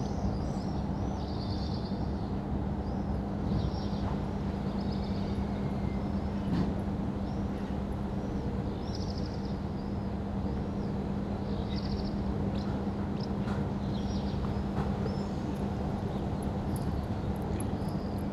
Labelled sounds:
Black Redstart (Phoenicurus ochruros)
- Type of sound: song
- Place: Instytut Filatova (near Odesa), Odes'ka oblast, Ukraine
- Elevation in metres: 50
- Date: 2023-07-14 08:30